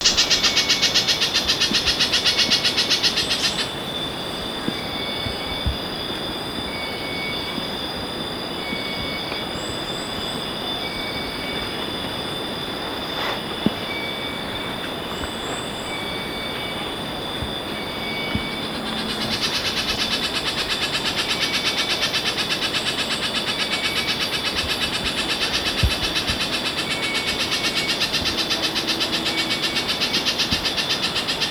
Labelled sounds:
Little Spiderhunter (Arachnothera longirostra)
- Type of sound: alarm call
- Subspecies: prillwitzi
- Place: Carita, West Java, Indonesia
- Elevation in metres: 240
- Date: 1996-04-01